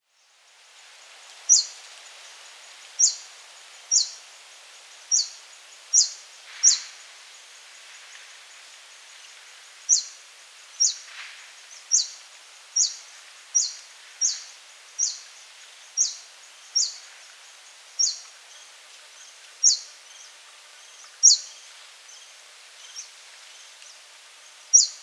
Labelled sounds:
Hume's Leaf Warbler (Phylloscopus humei)
- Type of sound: call
- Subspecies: mandellii
- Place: Doi Lang West Slope, Doi Pha Hom Pok National Park, Fang, Chiang Mai, Thailand
- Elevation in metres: 1700
- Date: 2020-12-19 10:09
- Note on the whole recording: 80% certain. Seen but not well enough to ID. Based on AVoCet AV9567, AV9568, XC328531, and description in HBW/BOW. Could just as well be Chinese XC183044? Habitat is pine trees along ridgeline